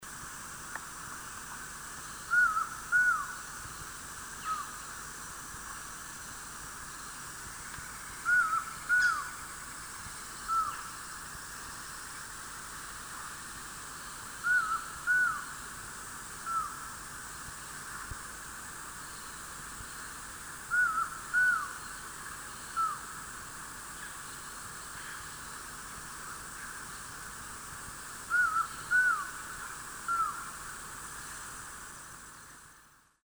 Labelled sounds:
Buckley's Forest Falcon (Micrastur buckleyi)
- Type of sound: song
- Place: Yuturi Lodge, Orellana, Ecuador
- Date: 1998-03-18